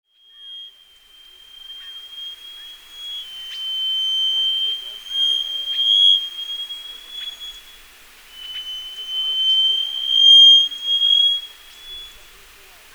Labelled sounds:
Black-and-gold Cotinga (Lipaugus ater)
- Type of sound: canto
- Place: Pico da Caledônia, Brazil
- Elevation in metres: 1830
- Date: 2019-06-09 08:30